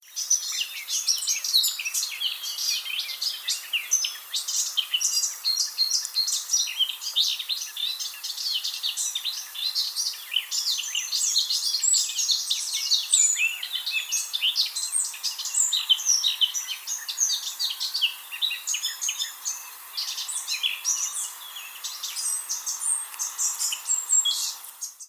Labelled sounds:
Eurasian Blackcap (Sylvia atricapilla)
- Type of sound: song
- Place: Estuário do Âncora, Caminha, Viana do Castelo, Portugal
- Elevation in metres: 0
- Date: 2022-07-09 07:41